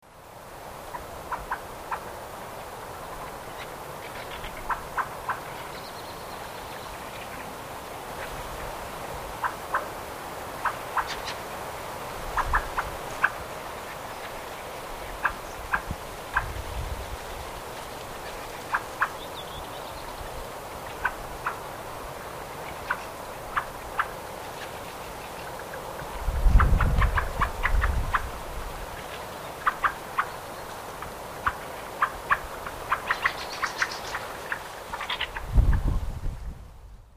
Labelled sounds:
Fieldfare (Turdus pilaris)
- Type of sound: contact and alarm calls
- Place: Terrington St Clement, Norfolk, United Kingdom
- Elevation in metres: 5
- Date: 2005-11-23 10:00
- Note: Calls of birds feeding in an orchard on fallen apples